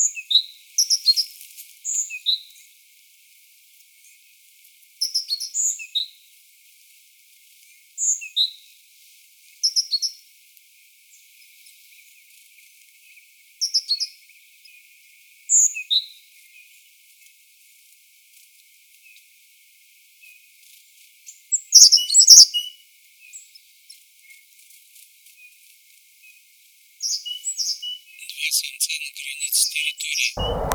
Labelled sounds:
Great Tit (Parus major)
- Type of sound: call